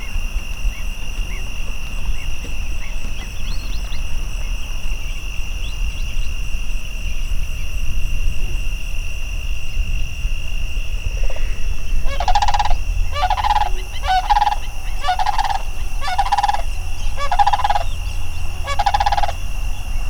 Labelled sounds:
Sandhill Crane (Antigone canadensis)